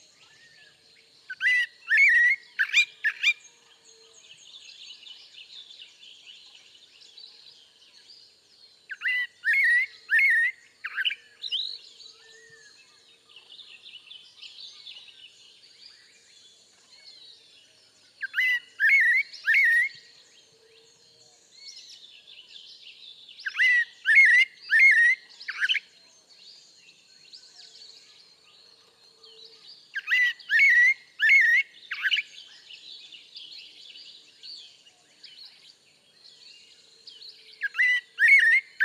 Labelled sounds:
Rufous-backed Thrush (Turdus rufopalliatus)
- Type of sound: song